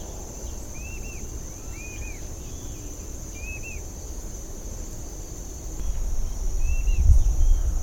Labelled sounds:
Yellow-crowned Tyrannulet (Tyrannulus elatus)
- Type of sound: song
- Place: Foz do rio Sucupira, Porto Franco, Maranhão, Brazil
- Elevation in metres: 140
- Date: 2023-07-07 8:15